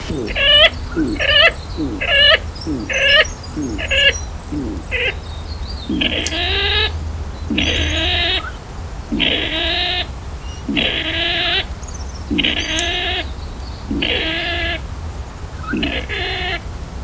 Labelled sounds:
Lewin's Rail (Lewinia pectoralis)
- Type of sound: call
- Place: Bywong, Yass Valley Council, New South Wales, Australia
- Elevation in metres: 650
- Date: 2023-01-31 14:30
- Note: Squeaky grunt call heard repeatedly from a dense reed bed area of a creek. Not much waterflow in the creek and very close to the road. Partly cloudy and warm weather